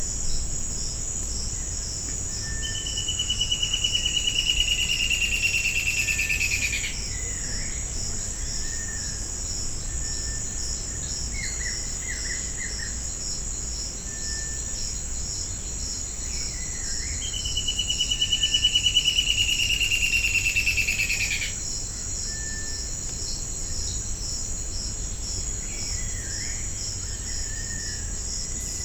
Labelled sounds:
White-browed Antbird (Myrmoborus leucophrys)
- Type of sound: song
- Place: Peru
- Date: 2008-11-08
- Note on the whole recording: track T1811